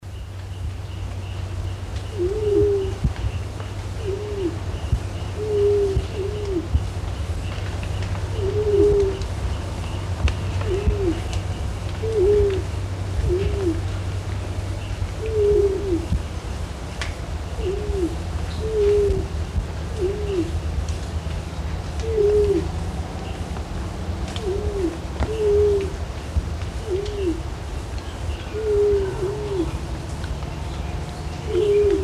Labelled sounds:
White-throated Quail-Dove (Zentrygon frenata)
- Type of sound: song
- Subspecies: bourcieri
- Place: Azuay: Cañayacu 7 km NNE Chaucha, Ecuador
- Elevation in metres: 3150
- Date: 1995-02-10 8:00